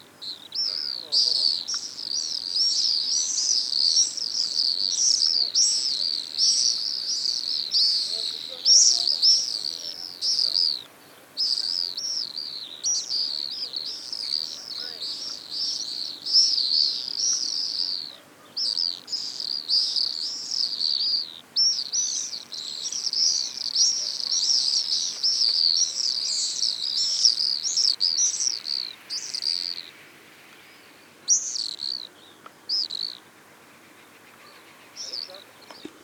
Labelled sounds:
Pacific Swift (Apus pacificus)
- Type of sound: flight call
- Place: Kabansky District, Buryatia, Russian Federation
- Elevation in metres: 480
- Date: 2019-06-23 13:00